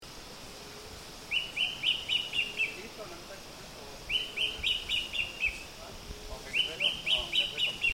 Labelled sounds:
Philippine Hawk-Cuckoo (Hierococcyx pectoralis)
- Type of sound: song
- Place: Negros; Mt. Talinas area, near Valencia, Philippines
- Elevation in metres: 850
- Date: 2010-05-09
- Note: Previously published on AVoCet as AV10780. Certainty: 100%. ID determined by: not specifically indicated; recordist normally sees birds recorded and indicates if any question. GPS: estimate from Google Earth